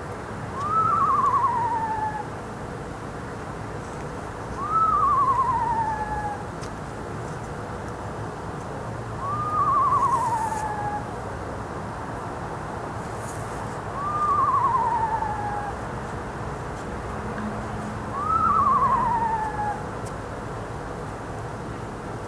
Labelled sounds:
Eastern Screech Owl (Megascops asio)
- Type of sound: call